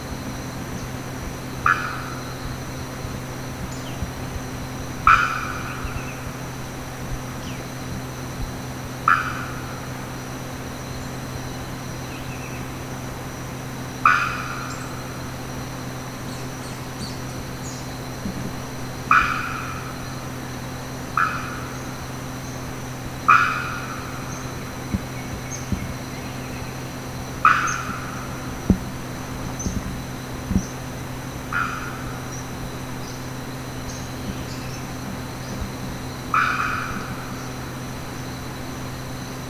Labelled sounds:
Bearded Bellbird (Procnias averano)
- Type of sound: lekking
- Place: Asa Wright Nature Center, Trinidad & Tobago
- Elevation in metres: 500
- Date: 1989-07-17